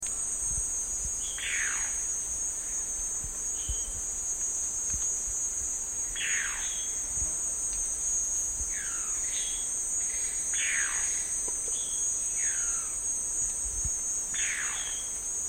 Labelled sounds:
Reddish-winged Bare-eye (Phlegopsis erythroptera)
- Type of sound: call
- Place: Tierra Blanca, Loreto, Peru
- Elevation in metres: 170
- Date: 2013-06-14